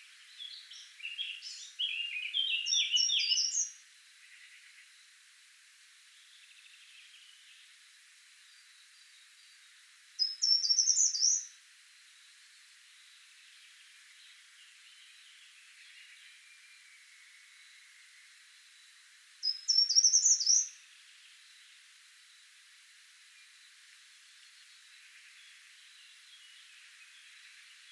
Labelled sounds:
Short-toed Treecreeper (Certhia brachydactyla)
- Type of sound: song